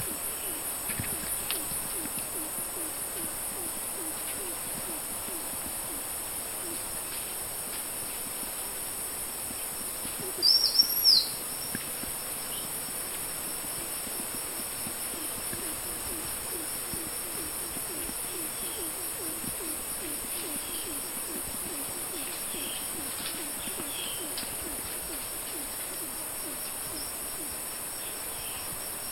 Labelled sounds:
Mrs. Hume's Pheasant (Syrmaticus humiae)
- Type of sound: call
- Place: Doi Angkhang, Fang, Chiang Mai, Thailand
- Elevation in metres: 1750
- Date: 2014-03-02 08:00